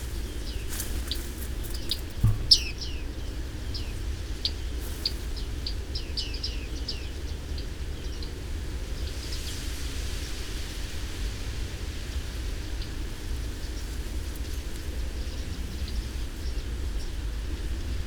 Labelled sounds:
Bearded Reedling (Panurus biarmicus)
- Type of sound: call
- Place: Suffolk Coastal District (near Saxmundham), Suffolk, England, United Kingdom
- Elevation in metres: 0
- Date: 2012-09-12 08:25